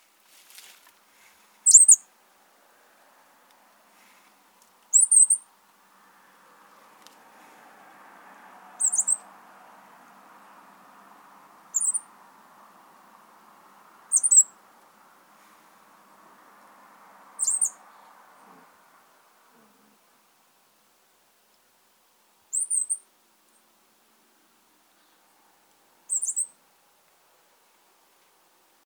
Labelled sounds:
Wrenthrush (Zeledonia coronata)
- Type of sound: song